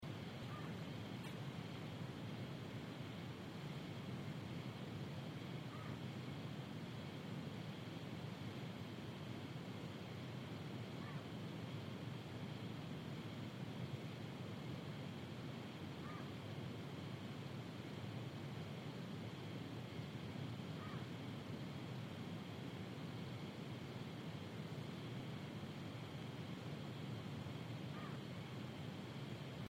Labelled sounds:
Spot-tailed Sparrowhawk (Accipiter trinotatus)
- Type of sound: call
- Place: Tapakolintang, Sulawesi (near Kotamobagu/Dumoge Bone), Indonesia
- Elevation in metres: 600
- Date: 2014-10-07 09:53